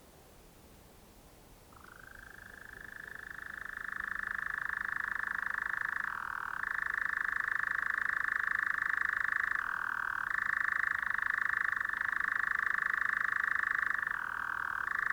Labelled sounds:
European Nightjar (Caprimulgus europaeus)